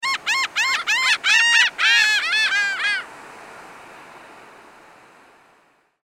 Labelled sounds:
Laughing Gull (Leucophaeus atricilla)
- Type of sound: canto
- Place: Hanna Park Campground, United States
- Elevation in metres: 5
- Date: 2019-04-18 09:20
- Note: 3 indivíduos adultos